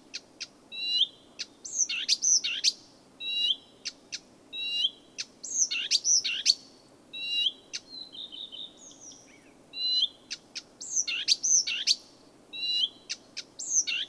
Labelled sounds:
Blyth's Reed Warbler (Acrocephalus dumetorum)